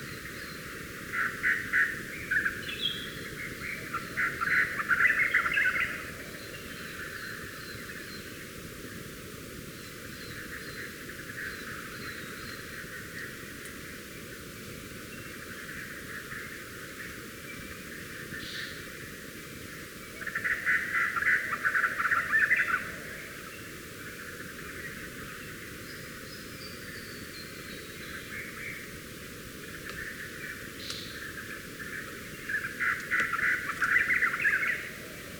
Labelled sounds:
Little Greenbul (Eurillas virens)